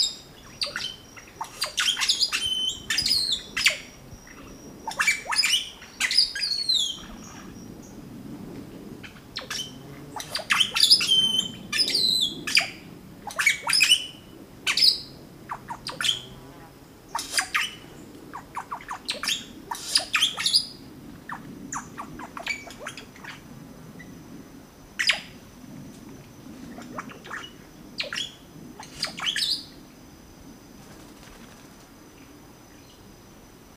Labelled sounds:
Red-bellied Grackle (Hypopyrrhus pyrohypogaster)
- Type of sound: call